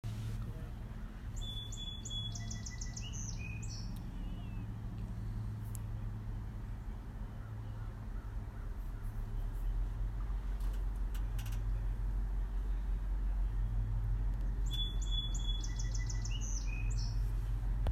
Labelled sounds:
Song Sparrow (Melospiza melodia)
- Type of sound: song
- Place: Belmont, Belknap County, New Hampshire, United States
- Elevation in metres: 150
- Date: 2018-07-12 10:30
- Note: Bird was in a maple tree on Lake Winnisquam but I could not see it. It was singing the same song for a couple of hours